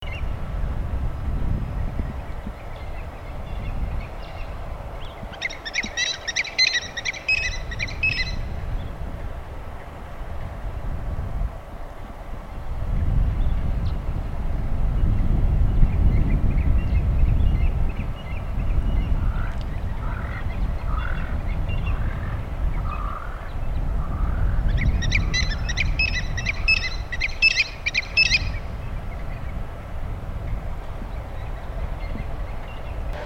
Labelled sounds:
Orange River Francolin (Scleroptila gutturalis)
- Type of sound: call
- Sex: male
- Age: adult
- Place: Florisbad gravel road, near Krugersdriftdam, Dealesville, Free State, South Africa
- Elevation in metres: 1300
- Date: 2021-05-23 08:30